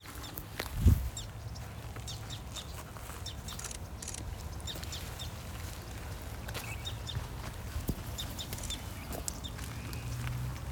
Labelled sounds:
Winter Wren (Troglodytes hiemalis)
- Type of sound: call
- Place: Castaic, Los Angeles County, California, United States
- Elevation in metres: 400
- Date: 2023-12-31 13:30